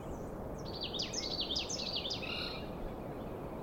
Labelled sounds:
Common Yellowthroat (Geothlypis trichas)
- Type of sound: song
- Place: West Glacier, Flathead County, Montana, United States
- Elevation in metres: 1100
- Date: 2017-06-20 06:00
- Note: Recorded in Glacier National Park in June. Can anyone help me identify this bird? Thanks!